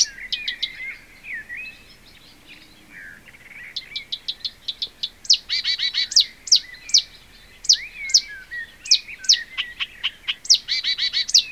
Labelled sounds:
Blyth's Reed Warbler (Acrocephalus dumetorum)
- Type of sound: song